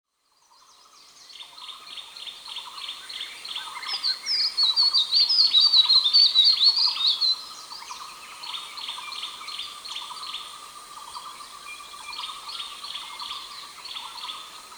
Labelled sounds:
Verditer Flycatcher (Eumyias thalassinus)
- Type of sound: song
- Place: Deo Nui San, Vietnam
- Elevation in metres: 1300